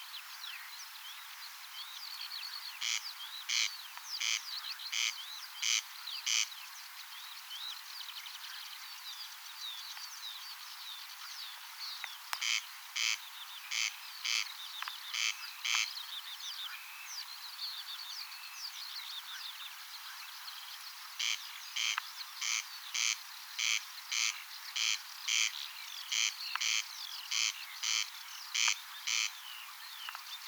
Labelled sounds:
Corn Crake (Crex crex)
- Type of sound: call
- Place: Uckermark (near Schwedt/Oder), Gryfino County, Brandenburg, Germany
- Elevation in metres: 0
- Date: 2019-05-18 19:30